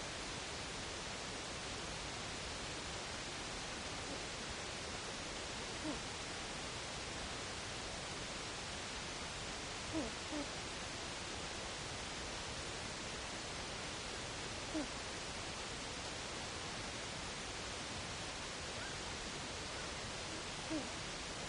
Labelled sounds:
Spruce Grouse (Canachites canadensis)